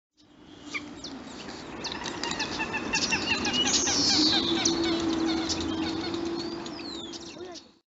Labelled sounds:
Common Gallinule (Gallinula galeata)
- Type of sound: call
- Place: Humedal la Vaca, Bogotá, Colombia
- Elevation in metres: 2500
- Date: 2016-02-13 09:30